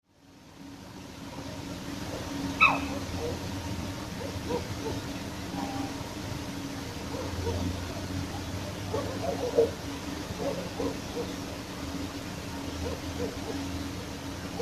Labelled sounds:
Little Owl (Athene noctua)
- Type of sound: call
- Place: Strelcha, Strelcha, Pazardzik, Bulgaria
- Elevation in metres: 480
- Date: 2016-02-02 19:21